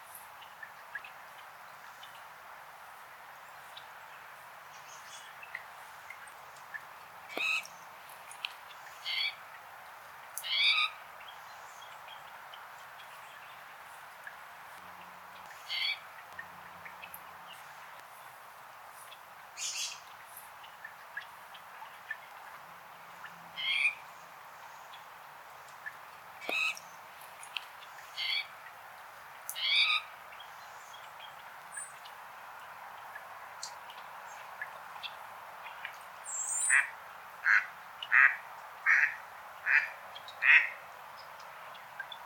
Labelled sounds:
Spotted Towhee (Pipilo maculatus)
- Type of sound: call